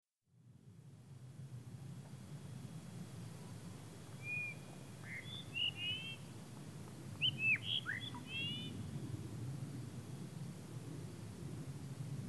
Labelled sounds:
Dupont's Lark (Chersophilus duponti)
- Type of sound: flight call, song
- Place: Tierra de Molina (near Tortuera), Guadalajara, Castile-La Mancha, Spain
- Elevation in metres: 1100
- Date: 1994-05-12